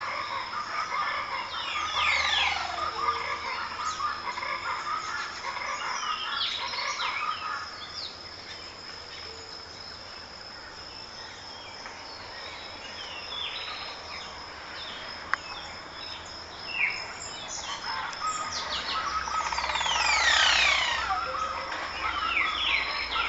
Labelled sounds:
Crested Oropendola (Psarocolius decumanus)
- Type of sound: song
- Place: La Soledad Tunnel, 20 km NW Barinitas, Barinas, Venezuela
- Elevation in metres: 1700
- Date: 2011-03-02